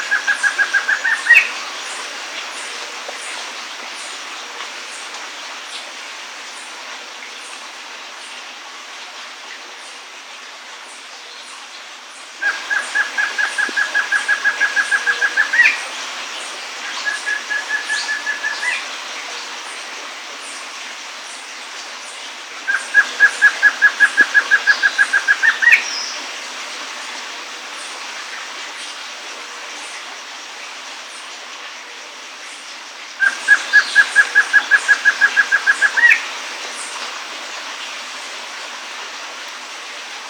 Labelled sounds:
Black-crowned Antshrike (Thamnophilus atrinucha)
- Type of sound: song